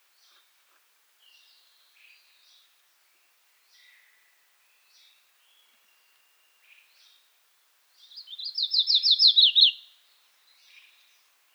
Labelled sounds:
Painted Whitestart (Myioborus pictus)
- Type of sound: song